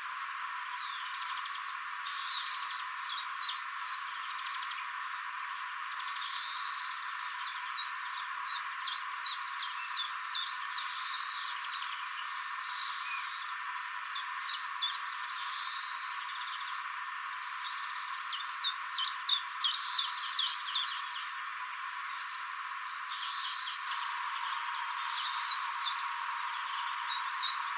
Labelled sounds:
Common Chiffchaff (Phylloscopus collybita)
- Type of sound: subsong